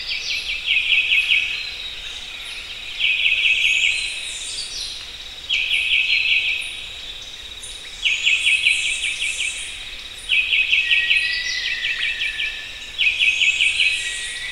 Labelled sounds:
Green Shrike-Vireo (Vireolanius pulchellus)